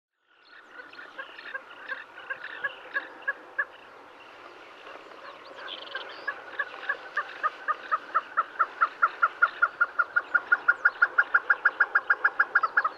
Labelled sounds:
Przevalski's Partridge (Alectoris magna)
- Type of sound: song
- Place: Mountains near Chaka, Qinghai, China
- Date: 2019-07-09 08:00